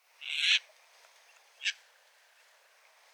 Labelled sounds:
Caspian Tern (Hydroprogne caspia)
- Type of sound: call, flight call
- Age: adult
- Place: Topolobampo, Ahome, Sinaloa, Mexico
- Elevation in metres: 40
- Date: 2020-04-07 09:00